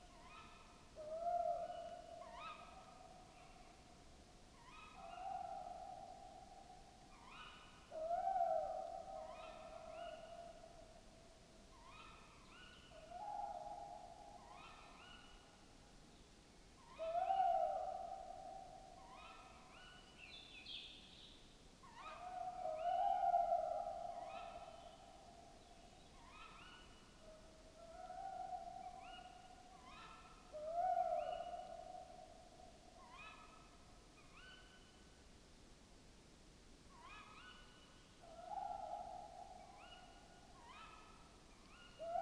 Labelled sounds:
Tawny Owl (Strix aluco)
- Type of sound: song